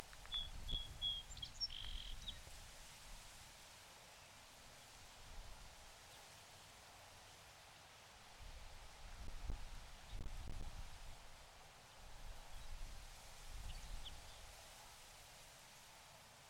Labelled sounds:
Song Sparrow (Melospiza melodia)
- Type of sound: song
- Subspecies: atlantica
- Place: Manahawkin Wild Management Area, New Jersey, United States
- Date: 2019-06-16 15:40